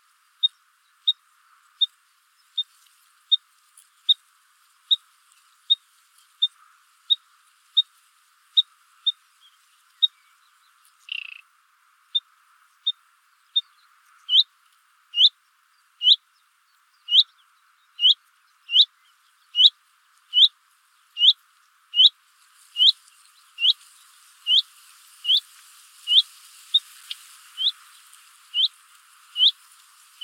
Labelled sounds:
Bluethroat (Luscinia svecica)
- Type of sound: call